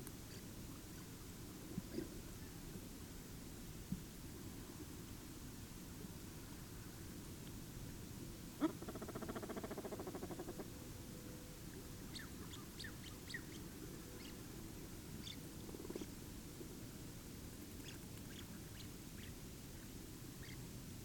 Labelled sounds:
Common Shelduck (Tadorna tadorna)
- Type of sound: call